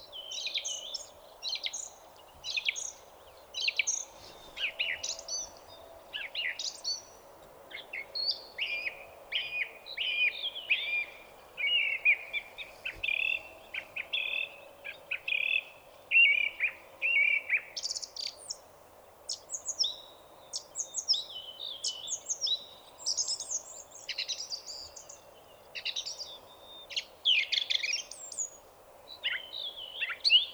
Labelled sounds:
Song Thrush (Turdus philomelos)
- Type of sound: song